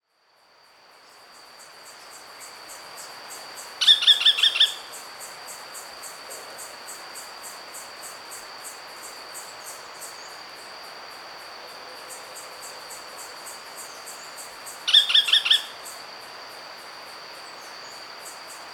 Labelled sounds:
White-eyed Foliage-gleaner (Automolus leucophthalmus)
- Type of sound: song
- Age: adult
- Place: Oberá, Oberá Department, Misiones Province, Argentina
- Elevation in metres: 260
- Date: 2023-04-08 09:00
- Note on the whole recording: Vocalizando desde el estrato bajo cercano al borde de selva. Granja La Lechuza Eco Lodge